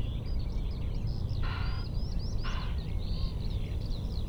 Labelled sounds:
Egyptian Goose (Alopochen aegyptiaca)
- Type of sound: flight call
- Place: Maastricht, Maastricht, Limburg, Netherlands
- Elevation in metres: 40
- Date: 2023-04-15 09:00